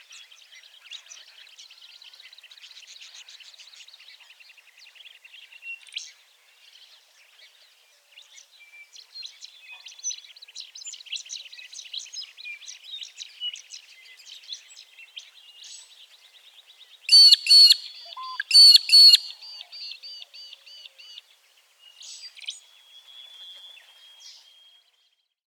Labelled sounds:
Magpie-lark (Grallina cyanoleuca)